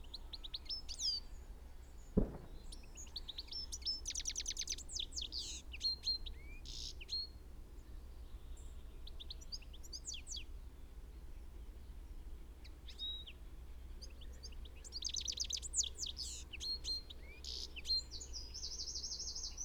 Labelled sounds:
European Goldfinch (Carduelis carduelis)
- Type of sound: call, flight call, song
- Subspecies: carduelis
- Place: Ryedale District, (near West Lutton), North Yorkshire, England, United Kingdom
- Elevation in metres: 100
- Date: 2021-04-09 07:05